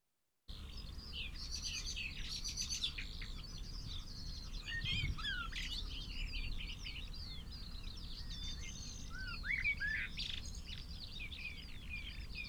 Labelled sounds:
Common Blackbird (Turdus merula)
- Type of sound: song, subsong
- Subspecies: merula
- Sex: male
- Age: adult
- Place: Ryedale District (near Helperthorpe), North Yorkshire, England, United Kingdom
- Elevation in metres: 80
- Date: 2023-04-30 06:26